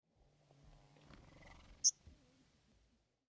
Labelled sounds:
Arctic Warbler (Phylloscopus borealis)
- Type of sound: call
- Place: Khurkh Bird Ringing Station, Binder, Khentii, Mongolia
- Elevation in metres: 1100
- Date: 2022-08-28 06:30